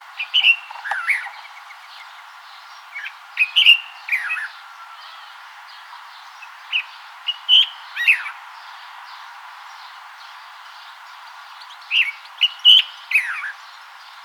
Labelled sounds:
White-spectacled Bulbul (Pycnonotus xanthopygos)
- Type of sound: song
- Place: Çamyuva, Kemer, Antalya Province, Turkey
- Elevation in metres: 10
- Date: 2014-06-14 05:36